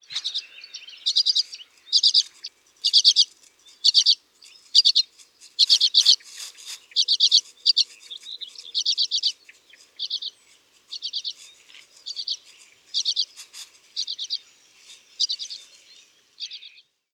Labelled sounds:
Lesser Redpoll (Acanthis cabaret)
- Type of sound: flight call
- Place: Heemskerk, Heemskerk, North Holland, Netherlands
- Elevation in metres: 20
- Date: 2020-06-27 7:45